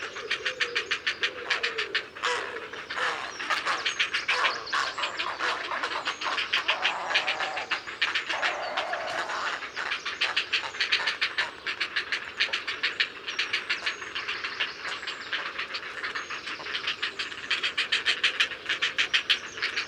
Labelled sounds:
Grey Heron (Ardea cinerea)
- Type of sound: call